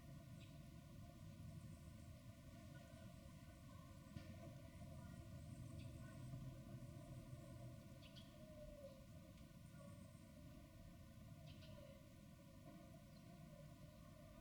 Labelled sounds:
House Sparrow (Passer domesticus)